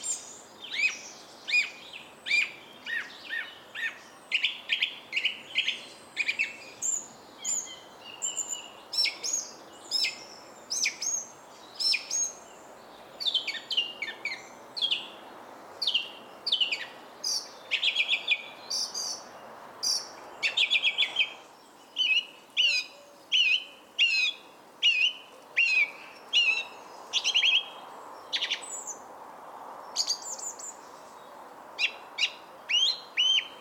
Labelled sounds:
Song Thrush (Turdus philomelos)
- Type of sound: song